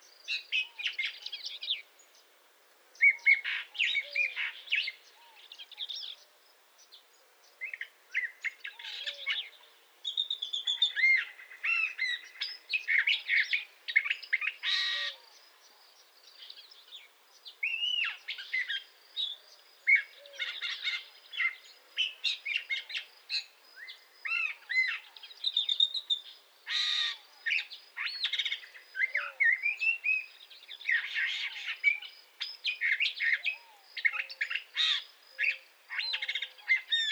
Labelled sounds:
Crissal Thrasher (Toxostoma crissale)
- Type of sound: song